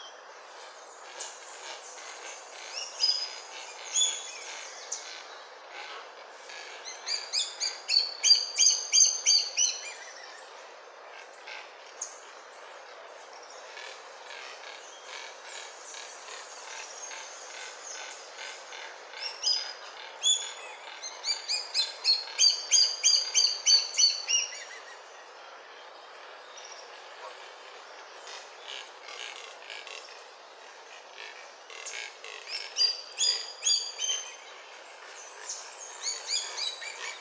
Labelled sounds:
Common Black Hawk (Buteogallus anthracinus)
- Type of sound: song